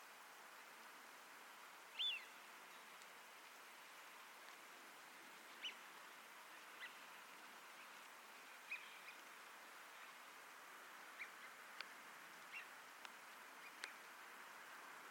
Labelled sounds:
Eurasian Wigeon (Mareca penelope)
- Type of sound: nocturnal flight call
- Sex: male
- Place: Coulaines, Sarthe, Pays de la Loire, France
- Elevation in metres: 50
- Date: 2024-02-15 21:30